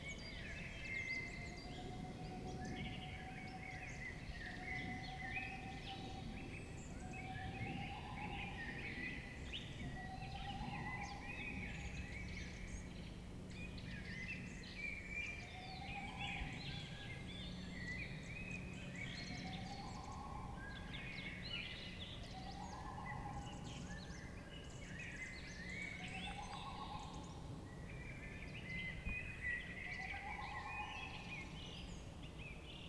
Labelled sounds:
Boreal Owl (Aegolius funereus)
- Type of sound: song
- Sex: male
- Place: Bavaria (near Gauting), Oberbayern, Bayern, Germany
- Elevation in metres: 600
- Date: 2017-04-01 20:00
- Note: Recording (44.1kHz, 16 Bit) unmodified. Habitat: conifer forest with small clearings. Bird sings for more than 1h without longer interruptions. Same individual as XC363035